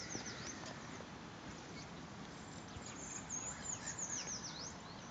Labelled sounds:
Eurasian Treecreeper (Certhia familiaris)
- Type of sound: song
- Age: adult
- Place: Cork, Cork City, County Cork, Ireland
- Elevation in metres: 0
- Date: 2022-02-15 11:35